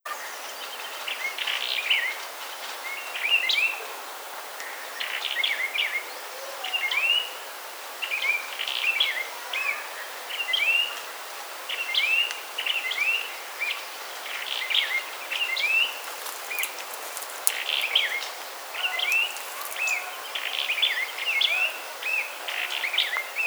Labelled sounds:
Brown Bullfinch (Pyrrhula nipalensis)
- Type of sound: song
- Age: adult
- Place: Nainital (near Naina Range), Kumaon Division, Uttarakhand, India
- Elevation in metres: 2000
- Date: 2023-02-16 11:15
- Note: 9 birds present in bushes and drinking from leaking water tank above Naini Tal Botanical Gardens